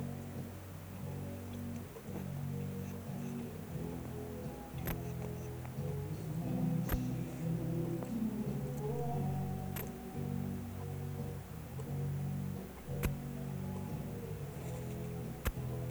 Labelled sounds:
Poecilimon inflatus
- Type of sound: calling song